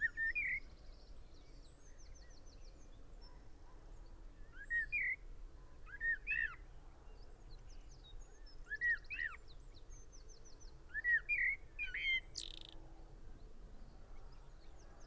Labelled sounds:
Common Blackbird (Turdus merula)
- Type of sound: song